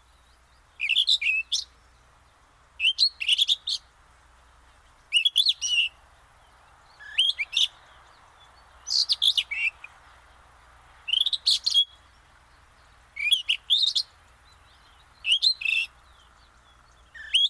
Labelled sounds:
Rufous-tailed Scrub Robin (Cercotrichas galactotes)
- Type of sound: song